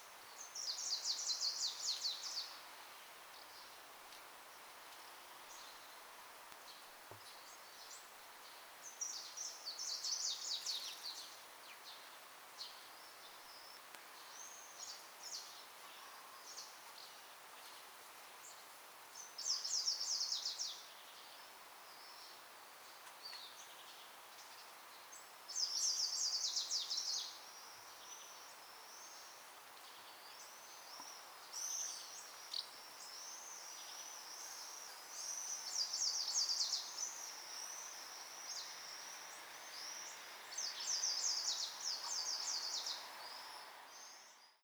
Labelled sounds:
Greenish Warbler (Phylloscopus trochiloides)